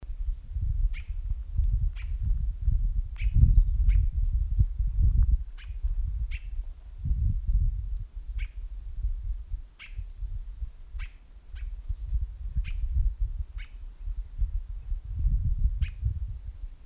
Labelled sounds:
Scarlet-throated Tanager (Compsothraupis loricata)
- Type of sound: call
- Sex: female, male
- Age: adult
- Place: Carnaúba dos Dantas, Rio Grande do Norte, Brazil
- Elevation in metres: 400
- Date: 2019-10-05 07:00